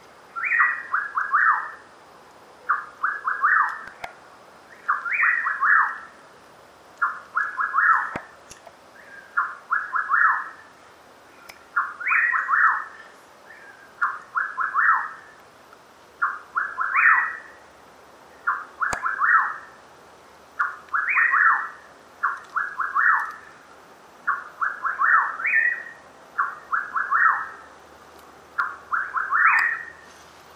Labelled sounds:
Rufous Nightjar (Antrostomus rufus)
- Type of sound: song
- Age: adult
- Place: Parque Estadual Altamiro de Moura Pacheco, Goianápolis, Goiás, Brazil
- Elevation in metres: 800
- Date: 2022-08-19 5:28